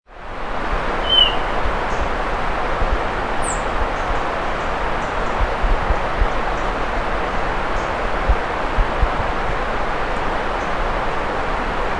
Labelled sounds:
Ochre-breasted Antpitta (Grallaricula flavirostris)
- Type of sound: song
- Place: Rocotal, Manu Road, Cusco, Peru
- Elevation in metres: 2000
- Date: 2010-07-04 07:15